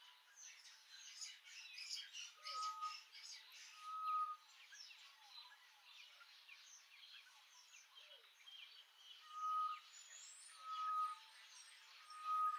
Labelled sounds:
Grey-headed Bushshrike (Malaconotus blanchoti)
- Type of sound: song
- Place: Galdessa Camp, Tsavo, Taita-Taveta County, Kenya
- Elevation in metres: 340
- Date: 2015-10-23 15:30